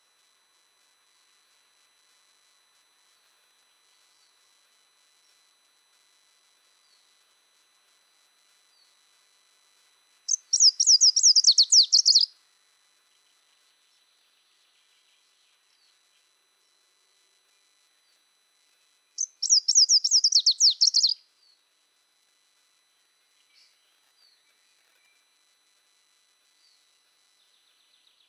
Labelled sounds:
Greenish Warbler (Phylloscopus trochiloides)
- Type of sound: song